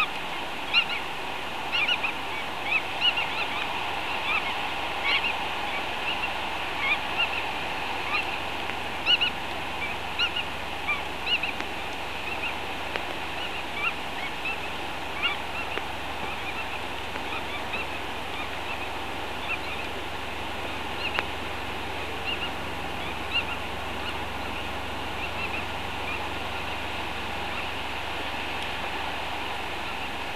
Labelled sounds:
Bar-tailed Godwit (Limosa lapponica)
- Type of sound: nocturnal flight call